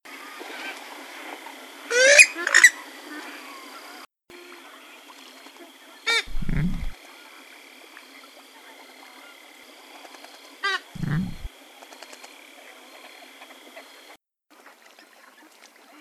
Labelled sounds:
Western Swamphen (Porphyrio porphyrio)
- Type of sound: call, song
- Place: La Puebla del Río, Sevilla, Andalucía, Spain
- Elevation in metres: 20
- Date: 2016-02-04 22:30
- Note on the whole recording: It is a compilation of purple swamphen recordings (with also some vocalizations of the european coot), taken at a large lake with shallow waters and plenty of shore vegetation. This beautiful bird has a bright blue plumage and certainly has a rich variety of vocalizations, with a deep penetrating voice that run all over the lake. Unfortunately Its beauty isn't enough to win rice farmers affection because of its habit of cutting some rice plants to make its nest or eat some rice shoots. Therefore it is illegally persecuted and killed forcing this magnificent bird to live hidden in some particular spots